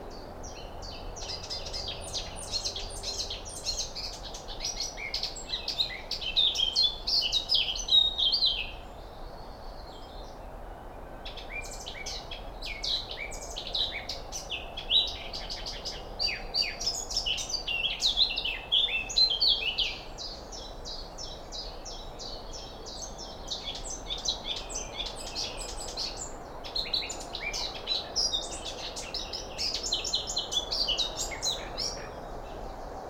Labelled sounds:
Eurasian Blackcap (Sylvia atricapilla)
- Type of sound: song
- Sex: male
- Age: adult
- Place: Lympne, Kent, England, United Kingdom
- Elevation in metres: 100
- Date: 2022-04-28 08:00